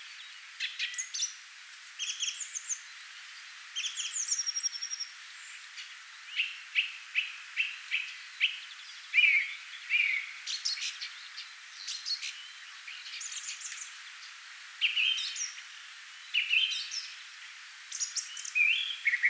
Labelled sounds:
Song Thrush (Turdus philomelos)
- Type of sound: song